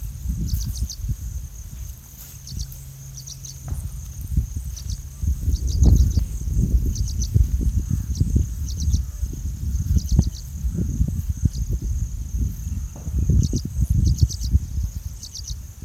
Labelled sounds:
Paddyfield Pipit (Anthus rufulus)
- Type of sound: call, song
- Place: Kelambakkam, Kanchipuram, Tamil Nadu, India
- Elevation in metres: 10
- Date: 2018-11-04 09:30